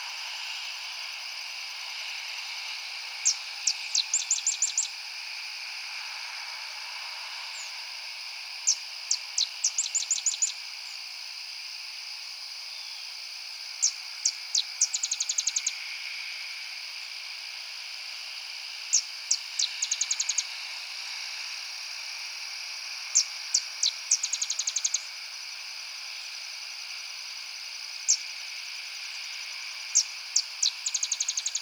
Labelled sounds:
Sedge Wren (Cistothorus stellaris)
- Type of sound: song